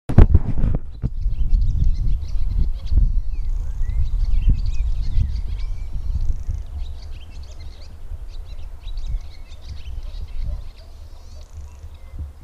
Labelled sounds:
Barn Swallow (Hirundo rustica)
- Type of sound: song
- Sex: male
- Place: lora del río, sevilla, andalucía, Spain
- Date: 2014-04-19
- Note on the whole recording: Mediterranean mixed forest with Olea Europaea, Pinus Pinea and Quercus Spp, with bush of Cistus Spp., Mirtus comunis and another species. Bosque mediterráneo de pinos, olivos y encinas mezclado con matorral de jara, mirto y otras especies